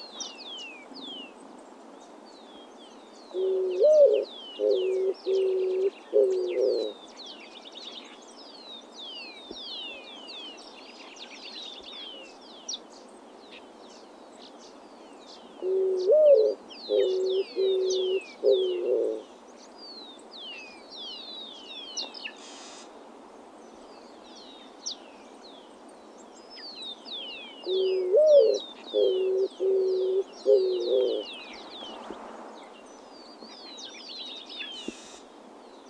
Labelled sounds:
Eared Dove (Zenaida auriculata)
- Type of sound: song